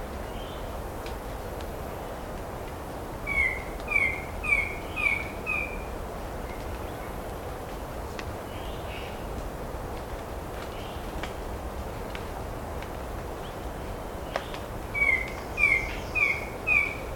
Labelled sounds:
Uniform Antshrike (Thamnophilus unicolor)